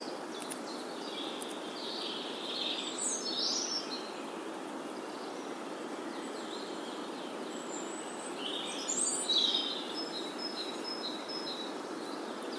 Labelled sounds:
European Robin (Erithacus rubecula)
- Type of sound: song
- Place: Siebentischwald, Augsburg, Bavarian Swabia, Bavaria, Germany
- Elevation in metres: 500
- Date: 2014-05-21 09:00